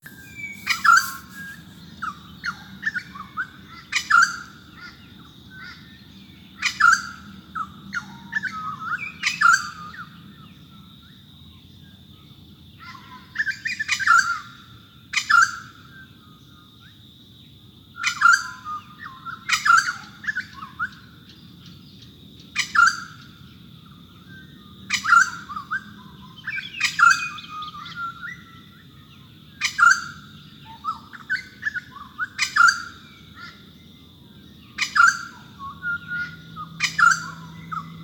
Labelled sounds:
Noisy Friarbird (Philemon corniculatus)
- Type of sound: dawn song
- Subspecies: corniculatus
- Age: adult
- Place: Aspley, Brisbane City, Queensland, Australia
- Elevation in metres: 30
- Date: 2020-10-31 04:22
- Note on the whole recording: pre-dawn vocalisations